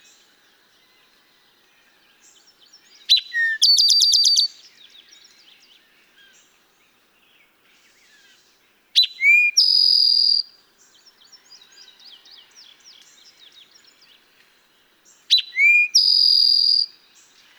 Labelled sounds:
Eastern Towhee (Pipilo erythrophthalmus)
- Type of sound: dawn song